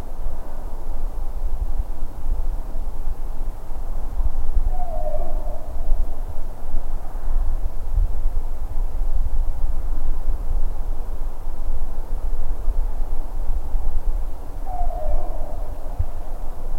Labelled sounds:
Barred Owl (Strix varia)
- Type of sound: call